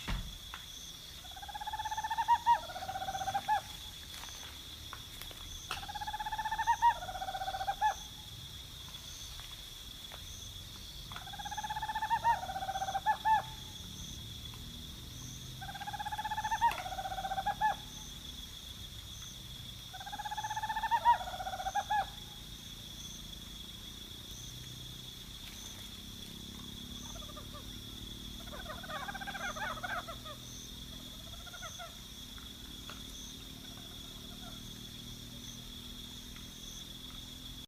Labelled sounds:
Tropical Screech Owl (Megascops choliba)